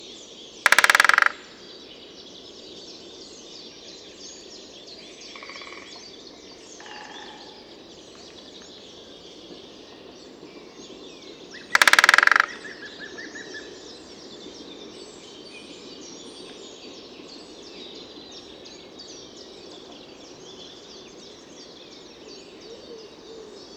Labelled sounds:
Great Spotted Woodpecker (Dendrocopos major)
- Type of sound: drumming
- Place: Ville-d'Avray, Hauts-de-Seine, Île-de-France, France
- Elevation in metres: 130
- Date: 2020-03-19 06:30